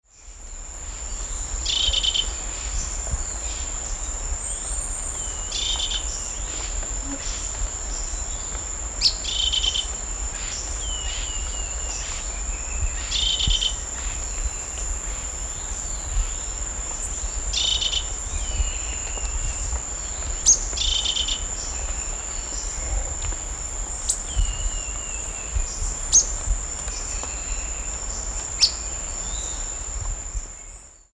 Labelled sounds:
Fulvous-vented Euphonia (Euphonia fulvicrissa)
- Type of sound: call, calls
- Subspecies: purpurascens
- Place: Esmeraldas: San Miguel, Río Cayapas, Ecuador
- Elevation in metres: 70